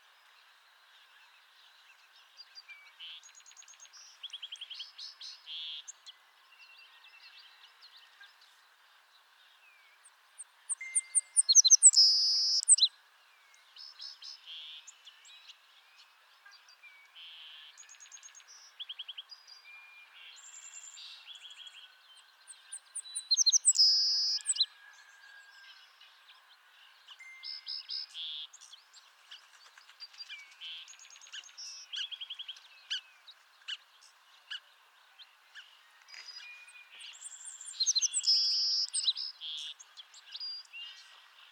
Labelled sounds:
Savannah Sparrow (Passerculus sandwichensis)
- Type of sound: song